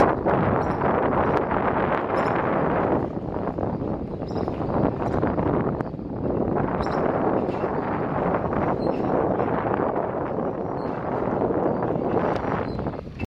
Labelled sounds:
Pied Kingfisher (Ceryle rudis)
- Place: Modapa, Birbhum, West Bengal, India
- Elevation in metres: 70
- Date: 2014-01-05 8:22